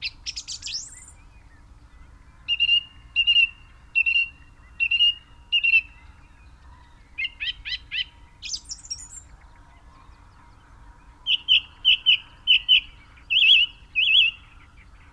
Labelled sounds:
Song Thrush (Turdus philomelos)
- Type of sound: song